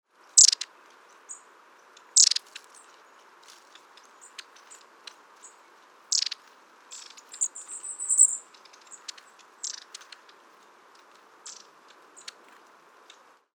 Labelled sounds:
Long-tailed Tit (Aegithalos caudatus)
- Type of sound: alarm call, call, flight call
- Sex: female, male
- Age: adult
- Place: Gmina Bolków (near Bolków), Powiat jaworski, Dolnośląskie, Poland
- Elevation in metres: 340
- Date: 2024-01-19 15:00